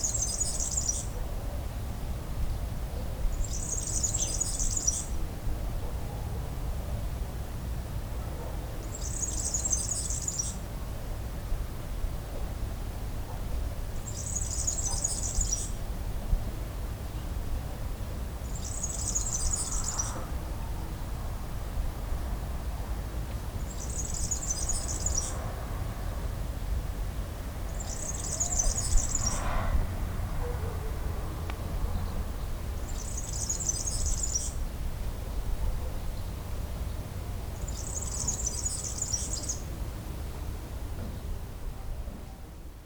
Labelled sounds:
European Serin (Serinus serinus)
- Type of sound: song